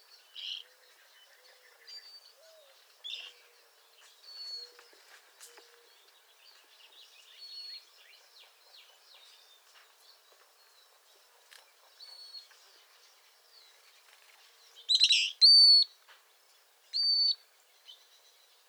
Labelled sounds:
Northern Beardless Tyrannulet (Camptostoma imberbe)